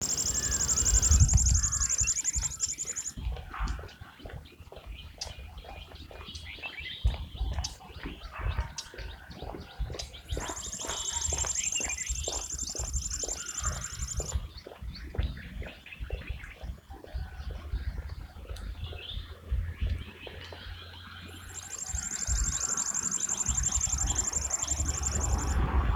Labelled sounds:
Jerdon's Bush Lark (Mirafra affinis)
- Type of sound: call
- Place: Bengaluru, Bangalore Urban, Karnataka, India
- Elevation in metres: 850
- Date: 2018-03-31 08:00
- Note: The bird was sitting on a power line next to a road beside a large dried grassy patch